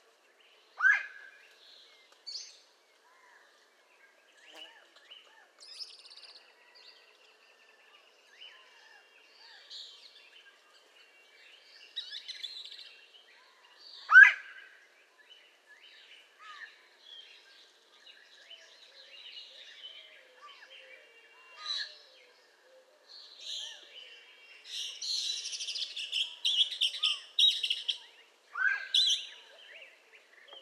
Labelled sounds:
Elegant Quail (Callipepla douglasii)